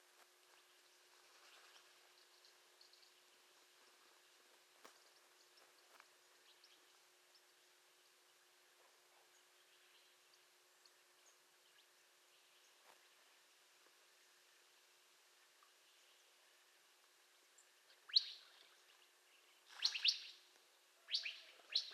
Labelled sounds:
Curve-billed Thrasher (Toxostoma curvirostre)
- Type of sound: dawn calling